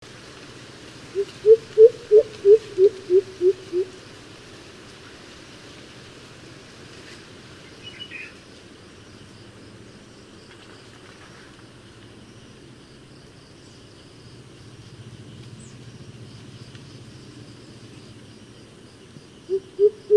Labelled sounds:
Andaman Coucal (Centropus andamanensis)
- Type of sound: song
- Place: Mount Harriet, South Andaman, India
- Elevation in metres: 300
- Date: 2006-12-16 06:50